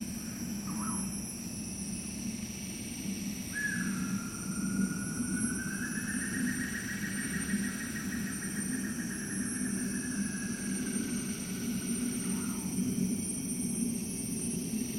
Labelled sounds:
Banded Broadbill (Eurylaimus javanicus)
- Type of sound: call, song
- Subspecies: pallidus
- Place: Forest Research Institute Malaysia FRIM, Malaysia
- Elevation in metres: 260
- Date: 2015-08-02 10:00